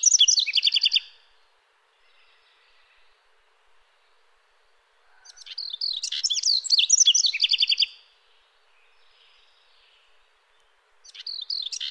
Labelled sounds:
House Wren (Troglodytes aedon)
- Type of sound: song